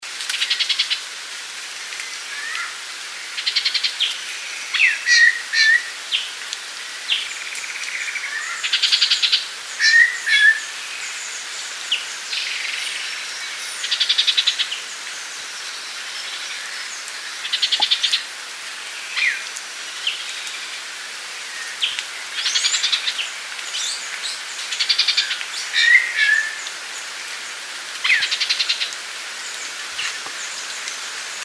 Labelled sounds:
Black-capped Antwren (Herpsilochmus atricapillus)
- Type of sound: call, song
- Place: Serra de Baturité, Ceará, Brazil
- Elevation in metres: 1050
- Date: 2006-01-06 12:10
- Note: Mostly calls, one song at 6.9s